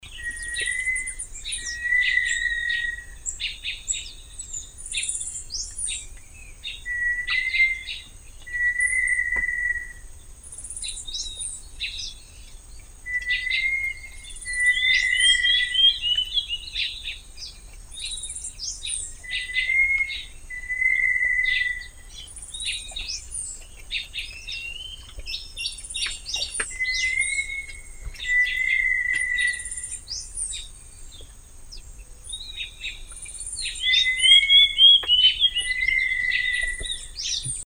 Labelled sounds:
Little Tinamou (Crypturellus soui)
- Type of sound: song
- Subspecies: harterti
- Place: San José del Guayabo, Tumaco, Narino, Colombia
- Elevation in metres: 30
- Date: 2009-02-03 14:30
- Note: Estudio de la Avifauna en el marco del proyecto Ventanas de Biodiversidad - Grupo de Ecología Evolutiva Universidad de Nariño. Trabajo de campo: Alejandro Mendoza, Yuri Rosero, Robert Rodríguez y Ronald Fernandéz, Jhon J Calderón